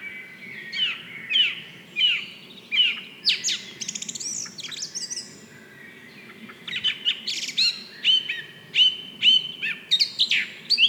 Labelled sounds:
Song Thrush (Turdus philomelos)
- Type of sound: song